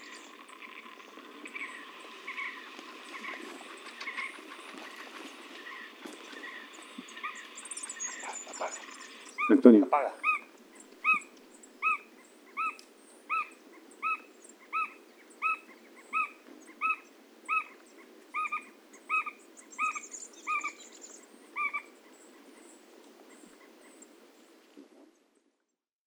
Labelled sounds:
Unicolored Tapaculo (Scytalopus unicolor)
- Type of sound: call